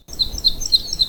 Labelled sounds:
Red Crossbill (Loxia curvirostra)
- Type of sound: call
- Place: Great Britain, Aberdeenshire, Scotland, United Kingdom
- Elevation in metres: 260
- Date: 2020-01-24 10:00
- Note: Uncertain if common, scottish or parrot crossbill